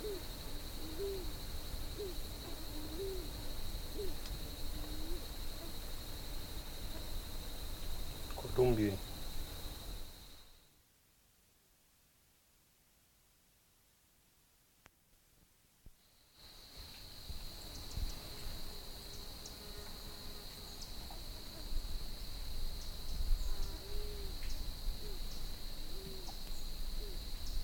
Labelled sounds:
Scaled Pigeon (Patagioenas speciosa)